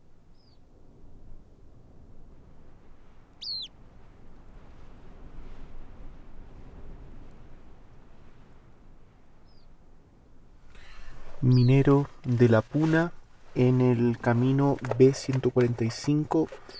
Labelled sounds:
Puna Miner (Geositta punensis)